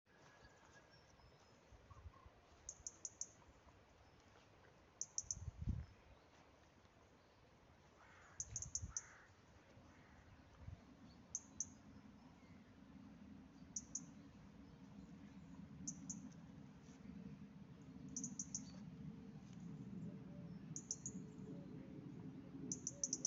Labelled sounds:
European Robin (Erithacus rubecula)
- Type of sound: call
- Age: adult
- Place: Arrondissement de Chartres (near Saint-Prest), Eure-et-Loir, Centre-Val de Loire, France
- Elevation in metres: 120
- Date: 2021-05-21 16:32